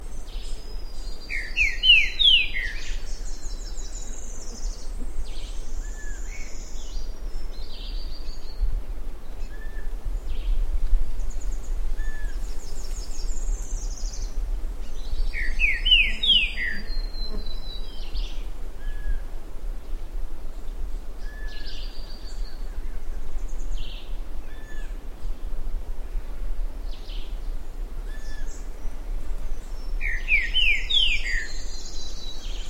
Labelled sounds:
Green-winged Saltator (Saltator similis)
- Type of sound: song
- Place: Estação Ecológica Mata Preta, Abelardo Luz, Santa Catarina, Brazil
- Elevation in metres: 900
- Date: 2013-10-28 09:30